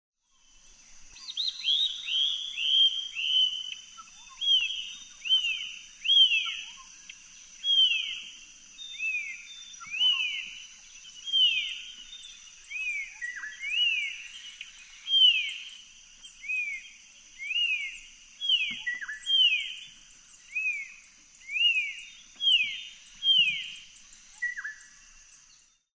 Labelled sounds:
Blue Cuckooshrike (Cyanograucalus azureus)